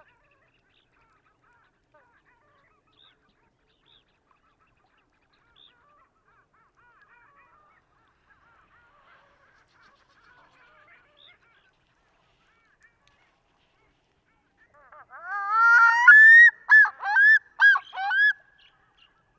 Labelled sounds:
Pacific Loon (Gavia pacifica)
- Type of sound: song